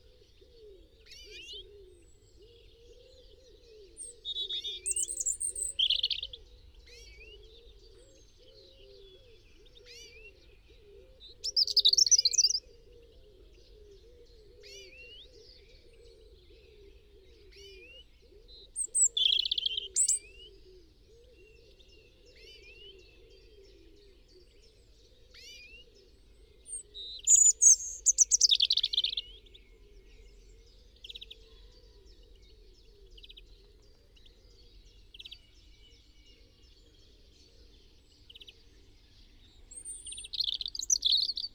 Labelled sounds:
European Robin (Erithacus rubecula)
- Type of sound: song